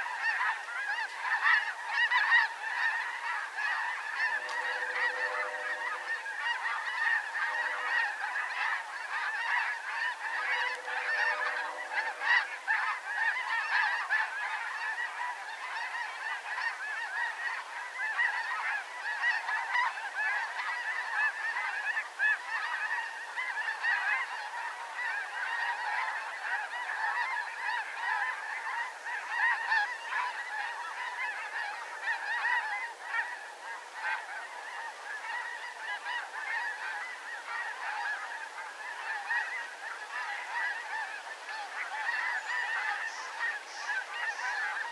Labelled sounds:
Snow Goose (Anser caerulescens)
- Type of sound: call